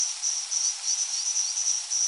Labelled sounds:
Spotted Sandpiper (Actitis macularius)
- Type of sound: flight call, nocturnal flight call
- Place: Ahome, Sinaloa, Mexico
- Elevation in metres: 0
- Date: 2019-08-24 23:30
- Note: tascam Dr05